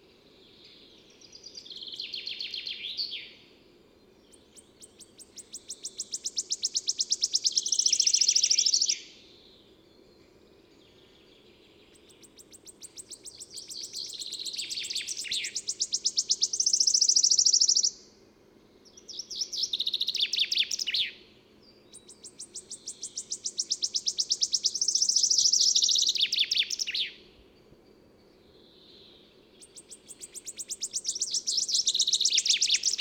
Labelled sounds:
Wood Warbler (Phylloscopus sibilatrix)
- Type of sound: song